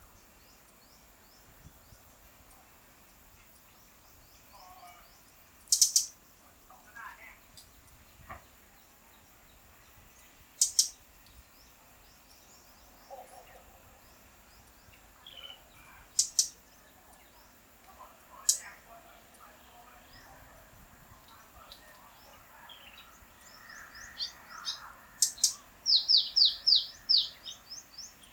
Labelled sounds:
Hainan Blue Flycatcher (Cyornis hainanus)
- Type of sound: call